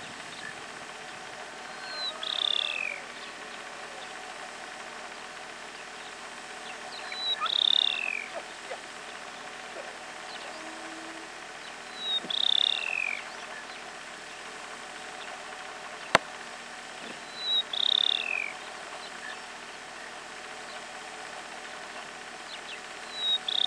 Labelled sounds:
African Rock Pipit (Anthus crenatus)
- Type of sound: song